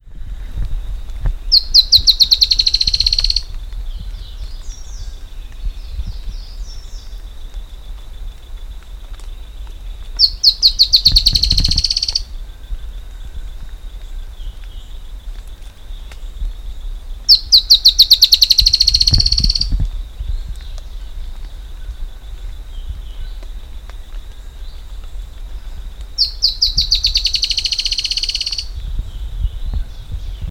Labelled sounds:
Dusky-tailed Antbird (Drymophila malura)
- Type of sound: song
- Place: Alto Ribeira State Park (PETAR), São Paulo State, Brazil
- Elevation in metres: 450
- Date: 2008-10-31